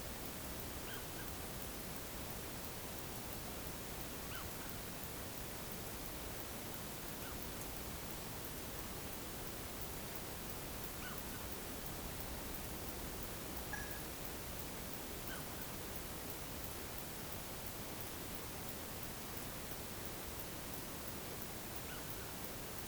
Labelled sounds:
Little Owl (Athene noctua)